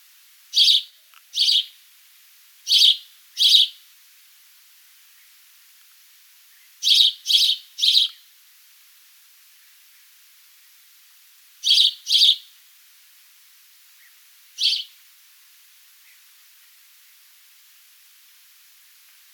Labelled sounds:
House Sparrow (Passer domesticus)
- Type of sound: call